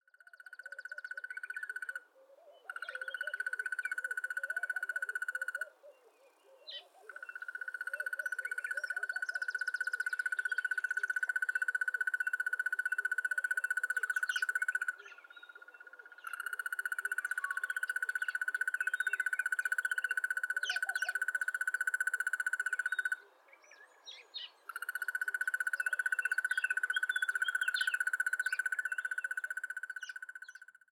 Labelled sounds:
Crested Barbet (Trachyphonus vaillantii)
- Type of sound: call
- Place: City of Matlosana (near Hartbeesfontein), Southern DC, North West, South Africa
- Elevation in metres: 1500
- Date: 2022-04-06 07:00
- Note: Bird calling from well develop woody area in a ravine between two steep hills